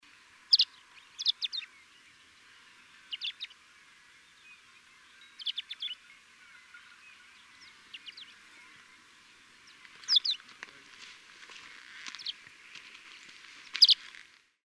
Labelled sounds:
Fischer's Sparrow-Lark (Eremopterix leucopareia)
- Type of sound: song
- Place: Eluanata dam, Monduli, Tanzania
- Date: 2019-11-09 07:00